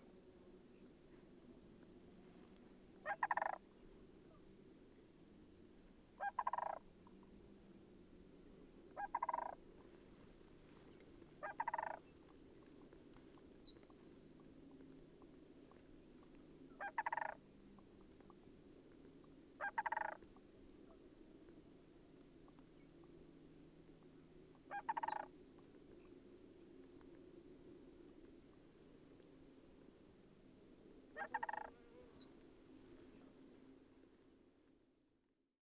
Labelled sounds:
Sandhill Crane (Antigone canadensis)
- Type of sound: alarm call